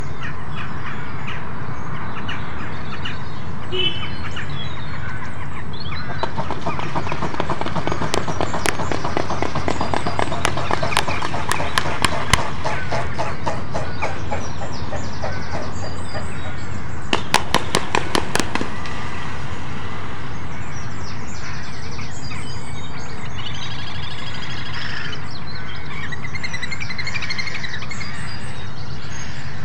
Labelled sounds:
Mute Swan (Cygnus olor)
- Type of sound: territorial display, wing clapping, wingbeats
- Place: Ireland (near Cobh), Cork, County Cork, Ireland
- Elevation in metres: 30
- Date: 2021-03-14 3:00